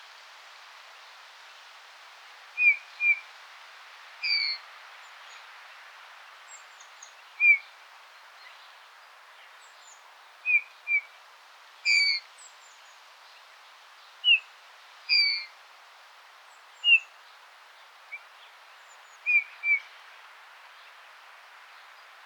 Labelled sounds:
Eurasian Bullfinch (Pyrrhula pyrrhula)